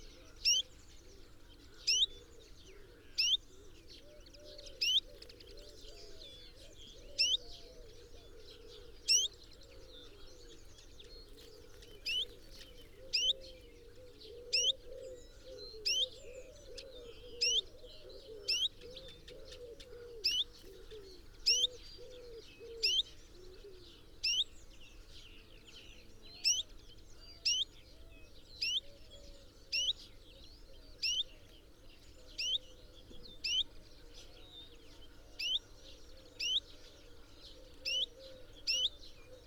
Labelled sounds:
Common Chiffchaff (Phylloscopus collybita)
- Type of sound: call